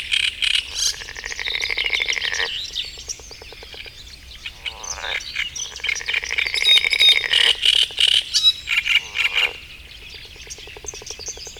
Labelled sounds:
Marsh Frog (Pelophylax ridibundus)
- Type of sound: advertisement call